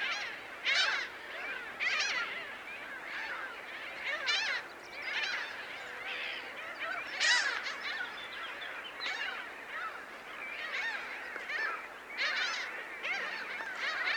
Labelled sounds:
Mediterranean Gull (Ichthyaetus melanocephalus)
- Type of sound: flight call